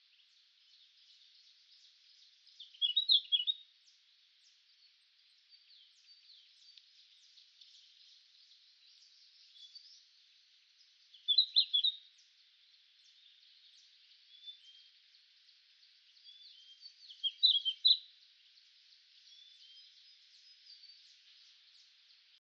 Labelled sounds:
Bianchi's Warbler (Phylloscopus valentini)
- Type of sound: song